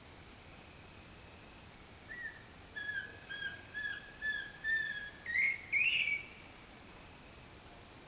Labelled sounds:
Eurasian Pygmy Owl (Glaucidium passerinum)
- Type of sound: call
- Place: Sološnica, Malacky District, Bratislava Region, Slovakia
- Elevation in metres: 380
- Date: 2023-09-08 19:30
- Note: mono recording, oak-beech forest with groups of conifers (spruce)